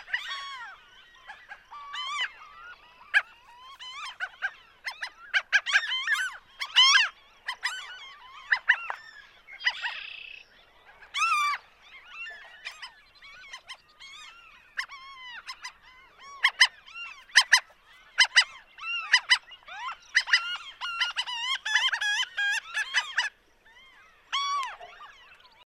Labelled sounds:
Franklin's Gull (Leucophaeus pipixcan)
- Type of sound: call